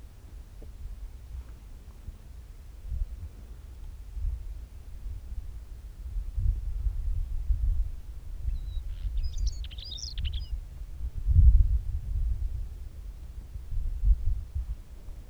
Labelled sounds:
African Stonechat (Saxicola torquatus)
- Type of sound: call